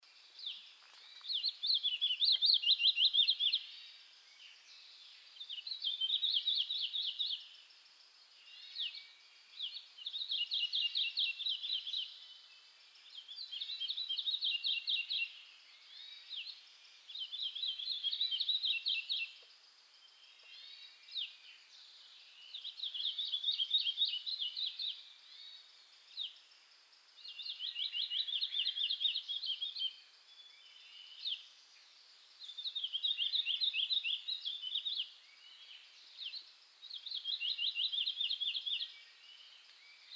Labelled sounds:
Painted Whitestart (Myioborus pictus)
- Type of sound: dawn song
- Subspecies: pictus
- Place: South Fork Cave Creek Canyon, Chiricahua Mountains, Cochise County, Arizona, United States
- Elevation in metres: 1500
- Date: 2016-05-22 05:06
- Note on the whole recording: dawn song with calls from the canopy of oaks; interval shortened at 0:56; Individual No 1 recorded this morning